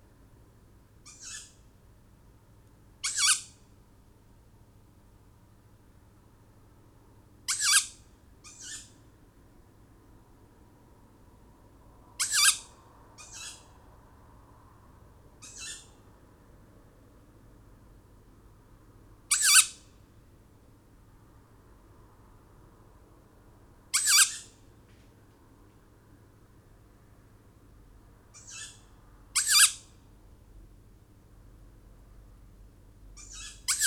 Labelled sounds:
Tawny Owl (Strix aluco)
- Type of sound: begging call